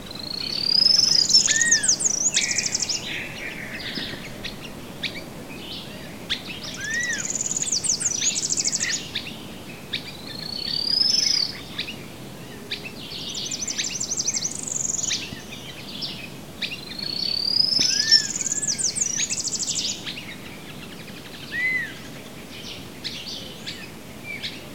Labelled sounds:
Tropical Parula (Setophaga pitiayumi)
- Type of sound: song